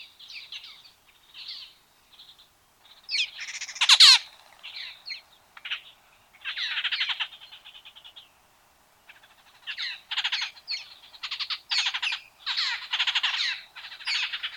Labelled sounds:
Austral Blackbird (Curaeus curaeus)
- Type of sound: call